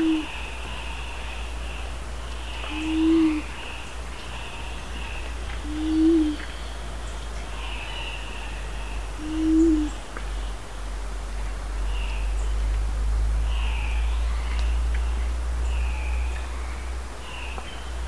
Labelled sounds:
White-throated Quail-Dove (Zentrygon frenata)
- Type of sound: song